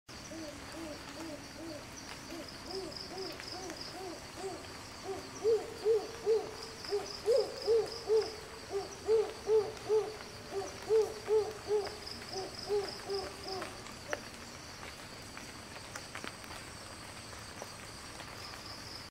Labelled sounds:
White-crowned Hornbill (Berenicornis comatus)
- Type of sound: song
- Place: Bukit Wang, Kedah, Malaysia
- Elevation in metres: 130
- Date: 2020-12-20 09:00